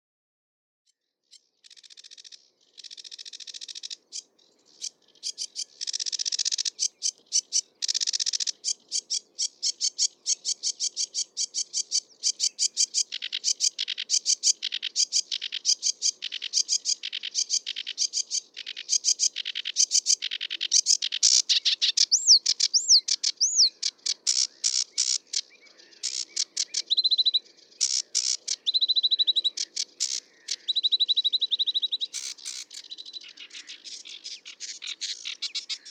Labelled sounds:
Sedge Warbler (Acrocephalus schoenobaenus)
- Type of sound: song
- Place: Daviaud - Le Coton, France
- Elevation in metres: 0
- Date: 2023-04-21 07:30